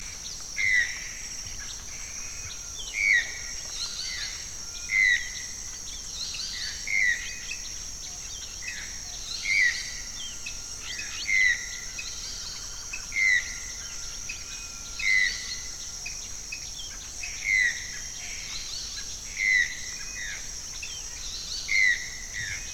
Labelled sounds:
Channel-billed Toucan (Ramphastos vitellinus)